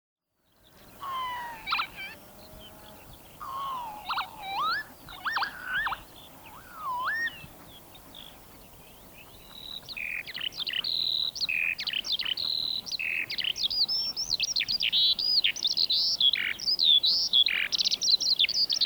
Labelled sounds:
Northern Lapwing (Vanellus vanellus)
- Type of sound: song, wing sound
- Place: Stange, Hedmark, Norway
- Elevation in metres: 150
- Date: 2017-04-01 08:15